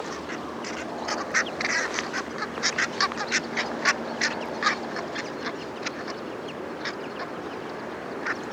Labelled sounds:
Brant Goose (Branta bernicla)
- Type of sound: flight call
- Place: Lège-Cap-Ferret, Gironde, Nouvelle-Aquitaine, France
- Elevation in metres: 10
- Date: 2019-10-27 08:00